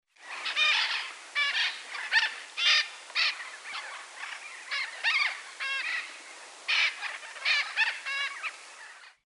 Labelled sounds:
Yellow-eared Parrot (Ognorhynchus icterotis)
- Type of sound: call
- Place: Filo de Cholo, Roncesvalles, Tolima, Colombia
- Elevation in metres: 2550
- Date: 1999-07-06
- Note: Inmaduro, junto a adultos, distinguir los nasales nag o nag-nag característicos de los individuos muy jóvenes